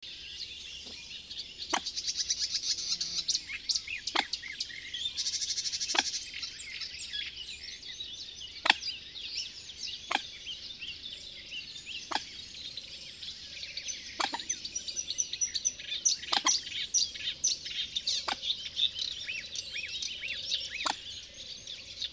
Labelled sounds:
Common Moorhen (Gallinula chloropus)
- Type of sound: alarm call
- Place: Feigneux, Oise, Picardy, France
- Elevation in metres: 70
- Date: 1993-06-06 08:30